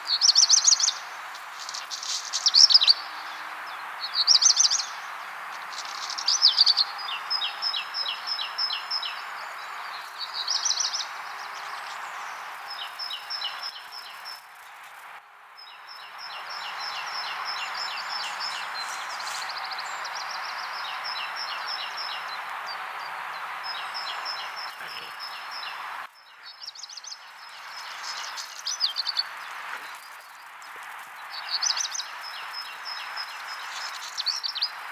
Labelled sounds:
Black Redstart (Phoenicurus ochruros)
- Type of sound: song